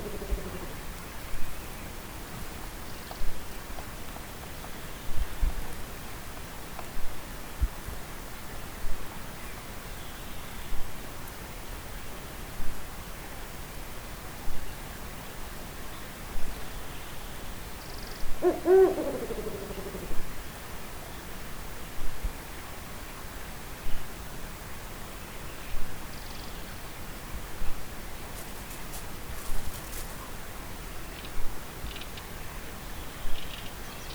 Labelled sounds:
Lesser Horned Owl (Bubo magellanicus)
- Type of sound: song